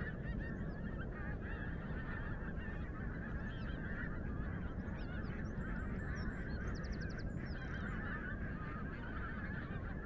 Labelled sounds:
Pink-footed Goose (Anser brachyrhynchus)